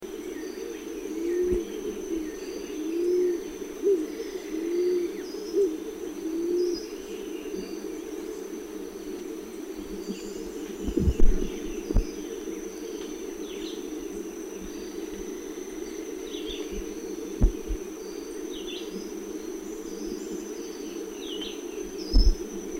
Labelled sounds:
Scaled Pigeon (Patagioenas speciosa)
- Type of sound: song
- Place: Santa Cruz Cabrália, Bahia, Brazil
- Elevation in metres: 130
- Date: 2011-10-29 07:00
- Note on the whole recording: FNJV 29767 - Casa da Floresta